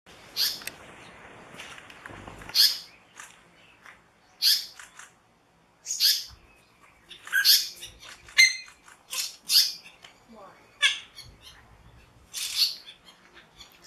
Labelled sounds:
Indian Paradise Flycatcher (Terpsiphone paradisi)
- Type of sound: alarm call
- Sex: male
- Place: hingolgadh nature education sanctuary gujarat, India
- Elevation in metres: 240
- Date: 2014-07-29 10:41
- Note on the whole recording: we observed male Asian Paradise-flycatcher trying to scare away male Asian Koel in order to protect its nesting site into nearby tree